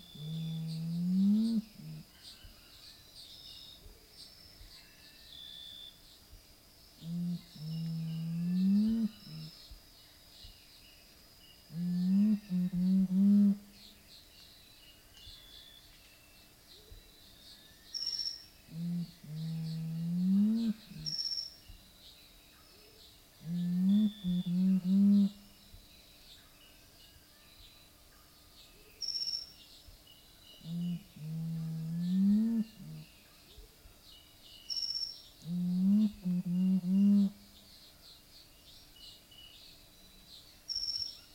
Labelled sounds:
Crestless Curassow (Mitu tomentosum)
- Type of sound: song